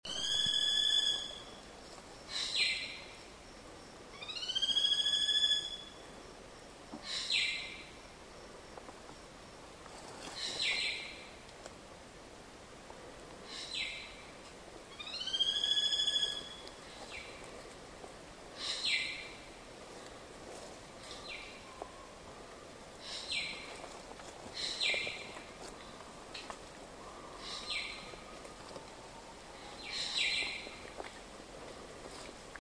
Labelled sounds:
Spangled Drongo (Dicrurus bracteatus)
- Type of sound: call
- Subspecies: carbonarius
- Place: Varirata National Park, National Capital District, Papua New Guinea
- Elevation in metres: 850
- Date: 2010-07-24 10:00
- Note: This race has quite distinct calls to the migrants from Australia, and the shrill chattering call is another unusual variant mixed in with the usual contact calls. I am pretty sure this will warrant being split when any work is done on the group, the vocals are very different